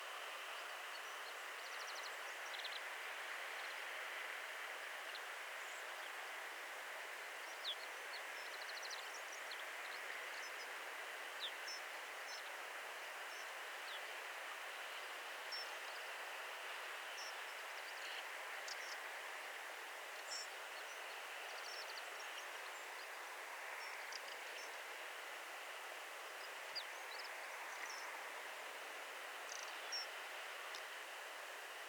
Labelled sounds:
Lapland Longspur (Calcarius lapponicus)
- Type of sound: flight call
- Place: Ouessant, Finistère, Bretagne, France
- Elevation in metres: 30
- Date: 2017-11-01 08:00